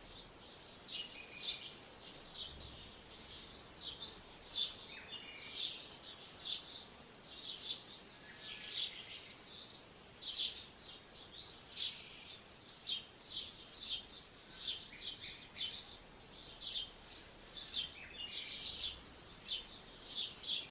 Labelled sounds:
House Sparrow (Passer domesticus)